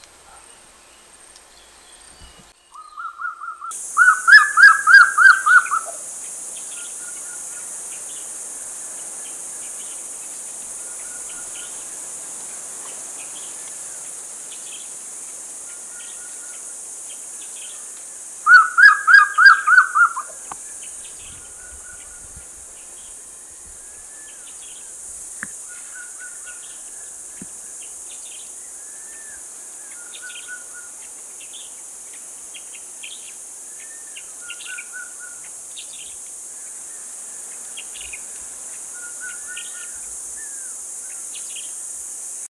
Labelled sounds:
Coquerel's Coua (Coua coquereli)